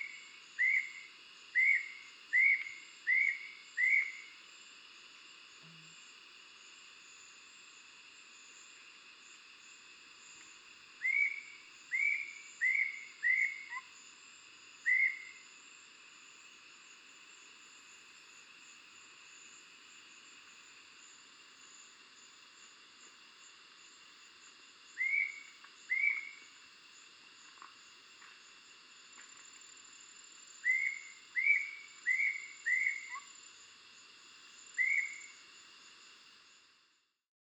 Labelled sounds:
White-fronted Manakin (Lepidothrix serena)